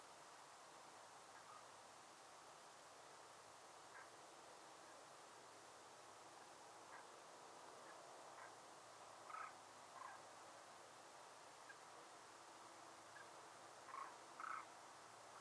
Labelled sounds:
Demoiselle Crane (Grus virgo)
- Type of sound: nocturnal flight call
- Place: Birlik, Baydibek District, South Kazakhstan Province, Kazakhstan
- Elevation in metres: 380
- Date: 2022-03-29 23:14